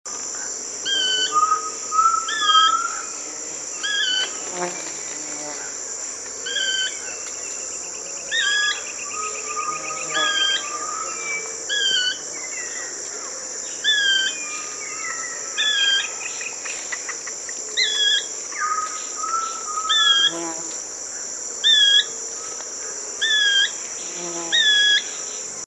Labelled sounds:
White-lored Spinetail (Synallaxis albilora)
- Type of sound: call
- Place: Miranda, MS. Refúgio da Ilha, Brazil
- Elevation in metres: 110
- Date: 2013-10-10 17:45